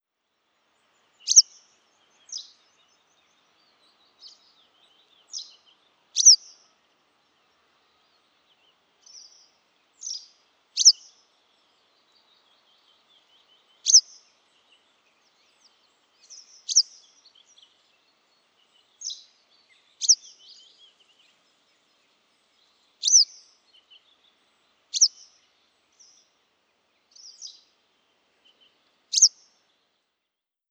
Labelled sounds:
Western Yellow Wagtail (Motacilla flava)
- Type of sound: call
- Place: Umeå stad, Västerbottens län, Sweden
- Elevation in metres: 10
- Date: 2021-06-26 13:00